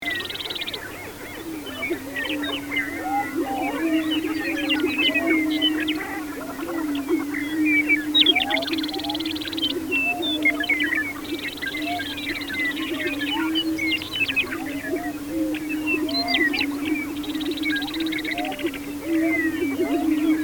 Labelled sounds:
Greater Prairie Chicken (Tympanuchus cupido)
- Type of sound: booming
- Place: near North Platte, Lincoln Co., Nebraska, United States
- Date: 2008-04-19 07:00
- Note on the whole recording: booming and cackling from a distant lek of about a dozen birds